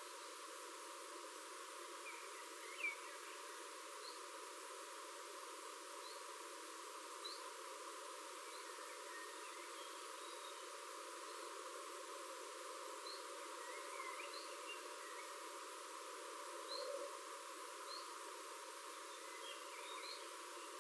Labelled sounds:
Common Chiffchaff (Phylloscopus collybita)
- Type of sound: call